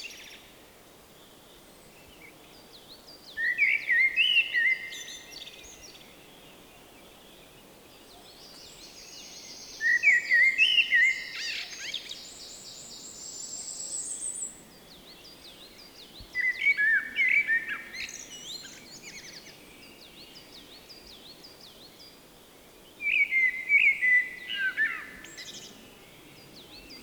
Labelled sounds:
Common Blackbird (Turdus merula)
- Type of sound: song